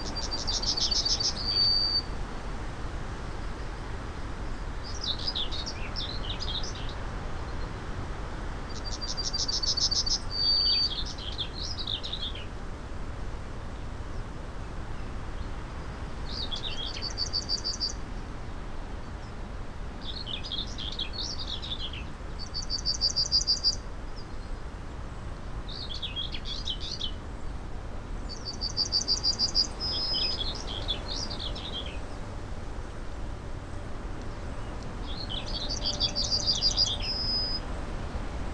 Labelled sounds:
Common Chiffchaff (Phylloscopus collybita)